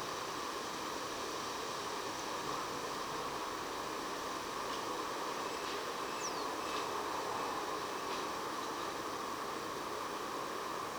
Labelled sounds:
Common Reed Bunting (Emberiza schoeniclus)
- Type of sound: nocturnal flight call
- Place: Premià de Mar, Spain
- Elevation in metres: 0
- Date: 2023-11-15 06:00